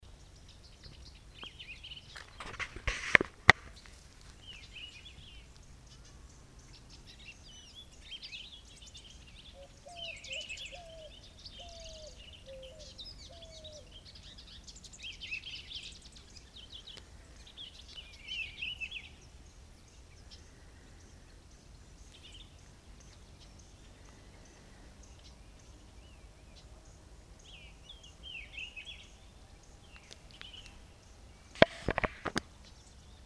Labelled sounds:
Black-headed Siskin (Spinus notatus)
- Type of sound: call, song
- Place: Montaña de Izopo, Sector Las Moras, Honduras
- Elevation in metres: 1400
- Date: 2016-02-24 16:30